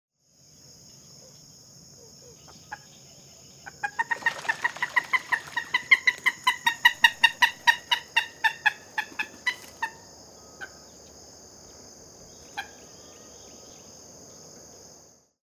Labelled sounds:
Common Gallinule (Gallinula galeata)
- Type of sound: call, flight call
- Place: Viera Wetlands, Florida, United States
- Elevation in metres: 10
- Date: 2015-12-26 07:46